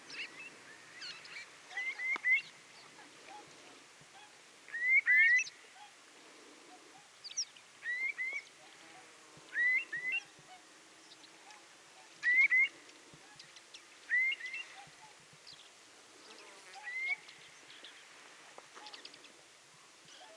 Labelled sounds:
Eurasian Curlew (Numenius arquata)
- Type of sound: flight call
- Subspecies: orientalis
- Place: Durgun, Khovd, Mongolia
- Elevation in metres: 1200
- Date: 2022-09-03 09:00